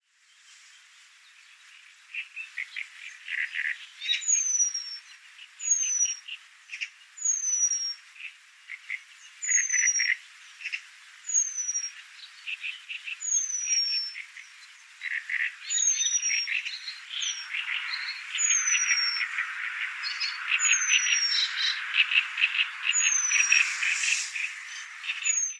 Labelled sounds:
Great Reed Warbler (Acrocephalus arundinaceus)
- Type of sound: song
- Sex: male
- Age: adult
- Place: Kastoria, West Macedonia Region, Decentralized Administration of Epirus and Western Macedonia, Greece
- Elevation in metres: 650
- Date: 2023-04-27 10:17